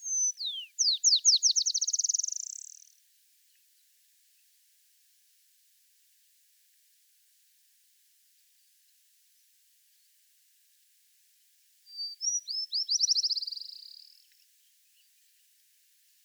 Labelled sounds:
Black-chinned Sparrow (Spizella atrogularis)
- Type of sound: song